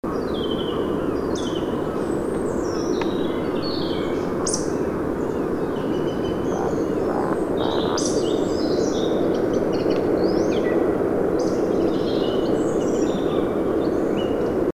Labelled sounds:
Eurasian Woodcock (Scolopax rusticola)
- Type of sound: song
- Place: Bos bij Lange Paal, Netherlands
- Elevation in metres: 0
- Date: 2012-05-01 21:47
- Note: crossing forest track at dusk